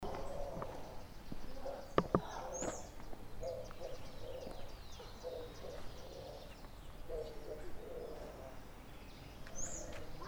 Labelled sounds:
Spot-winged Pigeon (Patagioenas maculosa)
- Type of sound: song
- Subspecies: albipennis
- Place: Yavi, Jujuy, Argentina
- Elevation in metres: 3500
- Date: 2012-02-14 10:00